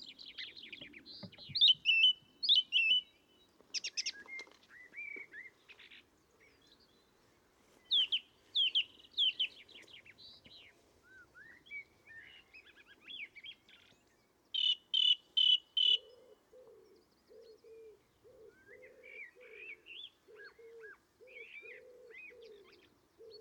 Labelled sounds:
Song Thrush (Turdus philomelos)
- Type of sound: song